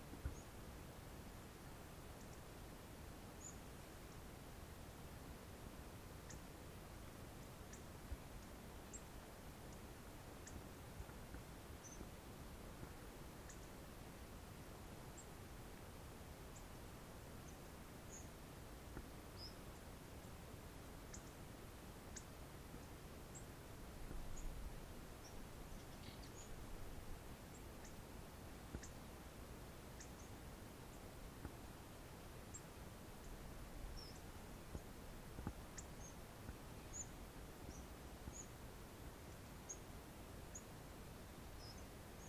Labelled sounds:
Hawfinch (Coccothraustes coccothraustes)
- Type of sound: call